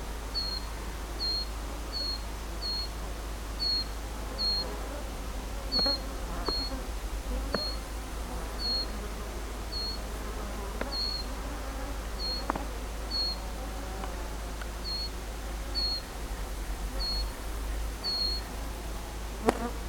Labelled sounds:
Common Chiffchaff (Phylloscopus collybita)
- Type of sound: call